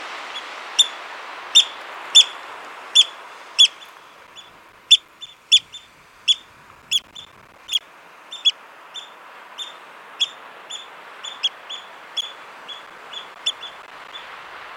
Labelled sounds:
Eurasian Oystercatcher (Haematopus ostralegus)
- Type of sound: alarm call
- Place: Gridino, Kemsky District, Kareliya Republits, Russian Federation
- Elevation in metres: 0
- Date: 2019-07-09 15:15